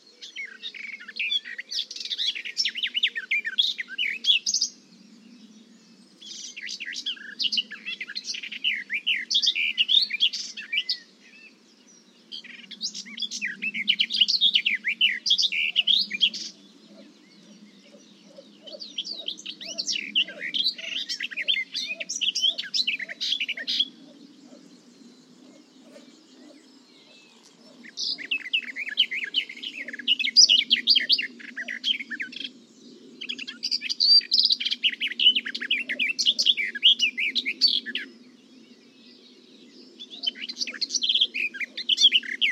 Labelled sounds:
Garden Warbler (Sylvia borin)
- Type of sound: song